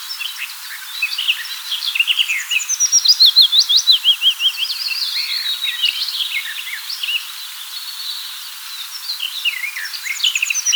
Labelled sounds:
Garden Warbler (Sylvia borin)
- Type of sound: song